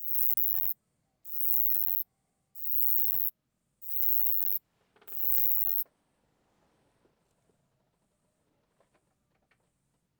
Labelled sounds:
Elegant Saddle Bush-cricket (Uromenus elegans)
- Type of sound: calling song
- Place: Calabria, Sra. Castagna, above Corigliano Calabro, 18VI2010, loc4, Italy
- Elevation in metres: 739
- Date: 2010-06-28 03:05